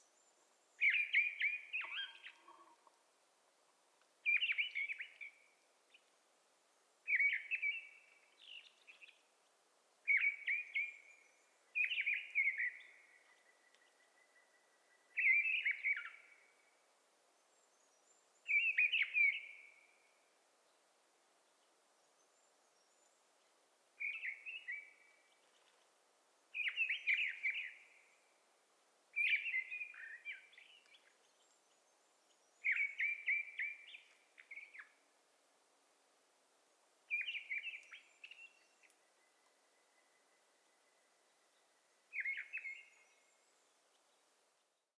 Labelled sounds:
Mistle Thrush (Turdus viscivorus)
- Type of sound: song